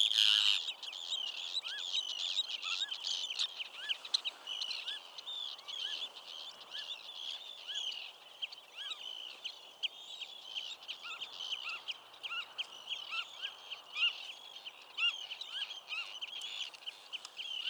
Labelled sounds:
Arctic Tern (Sterna paradisaea)